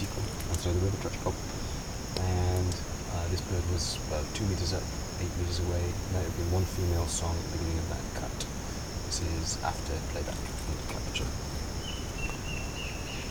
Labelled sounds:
Yellow-breasted Warbling Antbird (Hypocnemis subflava)
- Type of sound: song